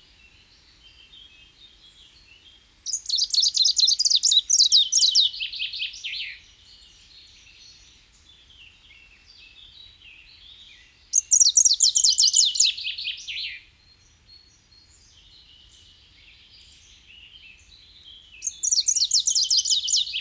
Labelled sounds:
Greenish Warbler (Phylloscopus trochiloides)
- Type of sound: song